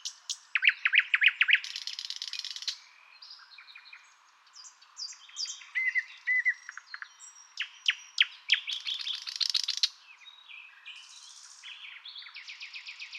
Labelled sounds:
Thrush Nightingale (Luscinia luscinia)
- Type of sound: song